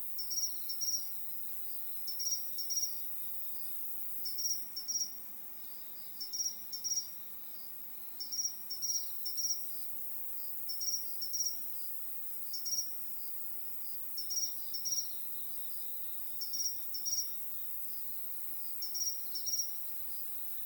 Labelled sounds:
Ruspolia lineosa
- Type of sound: calling song